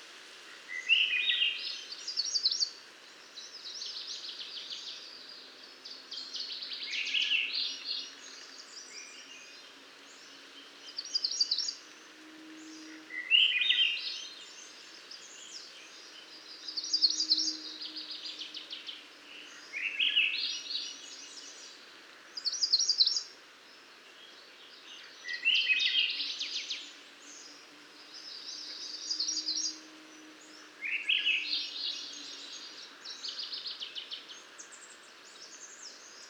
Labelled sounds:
Swainson's Thrush (Catharus ustulatus)
- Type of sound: song